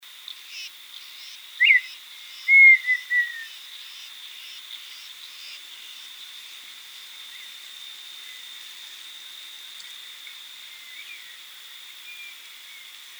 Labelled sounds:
Red-winged Tinamou (Rhynchotus rufescens)
- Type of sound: song
- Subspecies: rufescens
- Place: Chapada dos Guimarães. Road to Água Fria., Brazil
- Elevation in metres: 400
- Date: 2000-08-31 09:06